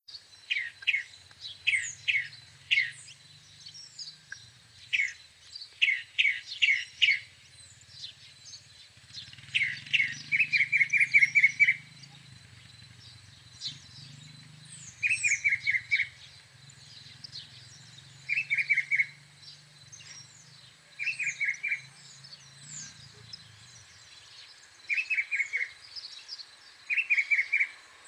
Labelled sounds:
Chalk-browed Mockingbird (Mimus saturninus)
- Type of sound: song
- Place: Doutor Pedrinho, Doutor Pedrinho, Santa Catarina, Brazil
- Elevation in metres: 500
- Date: 2012-07-22 09:31